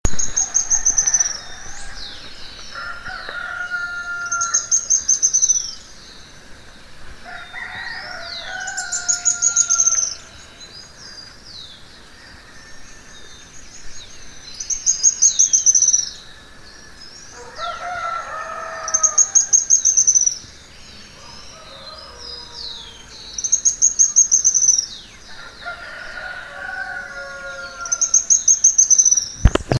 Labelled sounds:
Crested Spinetail (Cranioleuca subcristata)
- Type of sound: song
- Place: Zetaquirá, Boyacá, Colombia
- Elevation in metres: 1700
- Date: 2015-10-21 05:18